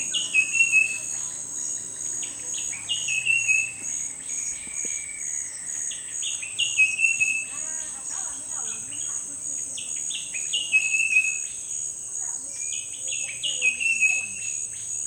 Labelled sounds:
Puvel's Illadopsis (Illadopsis puveli)
- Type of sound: song